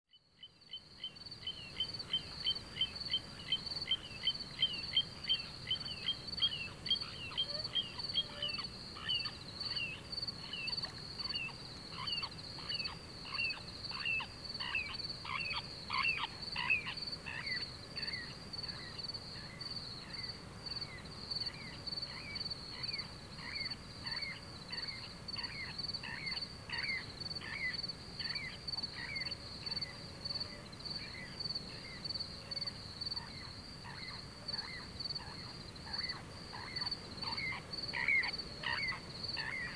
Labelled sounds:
Little Ringed Plover (Charadrius dubius)
- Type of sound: song
- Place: Tata, Guelmim-Es Semara, Morocco
- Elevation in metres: 550
- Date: 2000-03-07 17:30